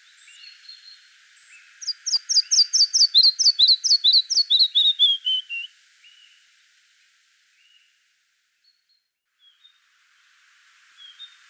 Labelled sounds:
Red-breasted Flycatcher (Ficedula parva)